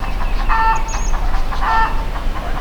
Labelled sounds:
Madagascar Mannikin (Lepidopygia nana)
- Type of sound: flight call
- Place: Antsiranana Urban, Antsiranana Province, Madagascar
- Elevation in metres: 4
- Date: 2020-08-25 08:17